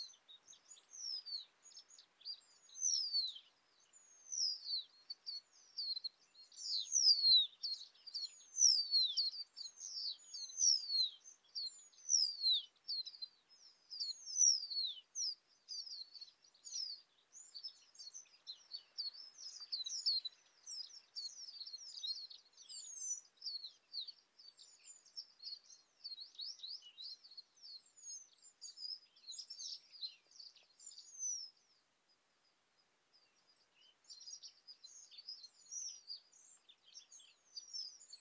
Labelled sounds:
Chinese Penduline Tit (Remiz consobrinus)
- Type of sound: song